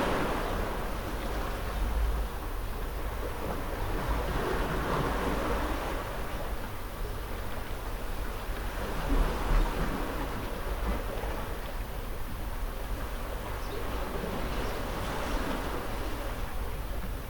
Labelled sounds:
Mediterranean Flycatcher (Muscicapa tyrrhenica)
- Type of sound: call